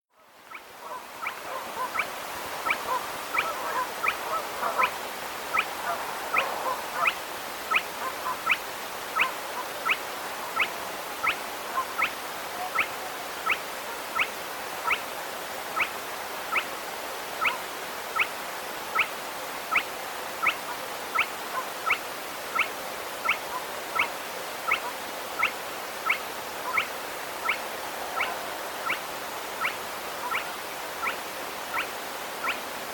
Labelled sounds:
Spotted Crake (Porzana porzana)
- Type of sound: call, song
- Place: Isle of Wight (near Ventnor), Isle of Wight, England, United Kingdom
- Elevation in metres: 160
- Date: 2020-06-09 22:16
- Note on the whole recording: Modified. Nocturnal. Location withheld